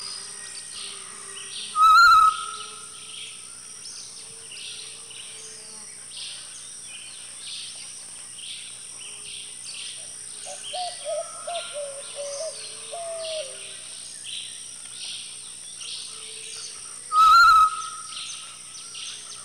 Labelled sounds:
Thicket Tinamou (Crypturellus cinnamomeus)
- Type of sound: song
- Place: El Naranjo area, San Luis Potosí, Mexico
- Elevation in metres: 200
- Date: 2000-06-06 08:00
- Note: ID certainty 100%. (Archiv. tape 104 side A track 59 seq. A)